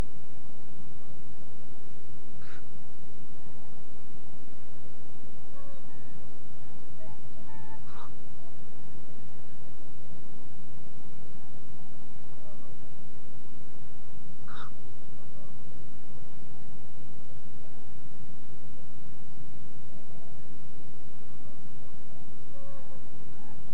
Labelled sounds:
Little Egret (Egretta garzetta)
- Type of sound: flight call
- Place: Carne, Wexford, County Wexford, Ireland
- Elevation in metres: 0
- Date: 2022-12-06 02:00